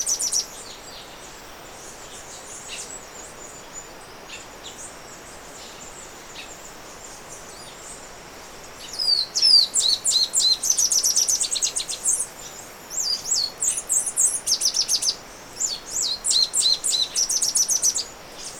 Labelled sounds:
Tricolored Brushfinch (Atlapetes tricolor)
- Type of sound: song